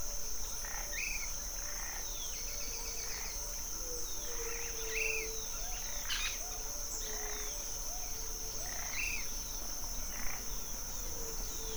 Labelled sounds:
Short-crested Flycatcher (Myiarchus ferox)
- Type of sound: call, song
- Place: Villa Ocampo, General Obligado Department, Santa Fe Province, Argentina
- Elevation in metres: 40
- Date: 2024-03-04 19:10
- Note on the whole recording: High strata In riparian forest